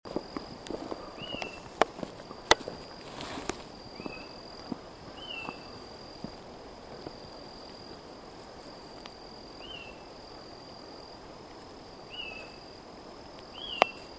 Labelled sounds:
Painted Tiger Parrot (Psittacella picta)
- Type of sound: call
- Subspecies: excelsa
- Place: 7 corners, near Tari Gap, Southern Highlands, Papua New Guinea
- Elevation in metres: 2700
- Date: 2014-04-23 16:00
- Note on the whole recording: Much confusion between calls of this species and Brehm's, but to my ears this is higher-pitched and more disyllabic, less husky than Brehm's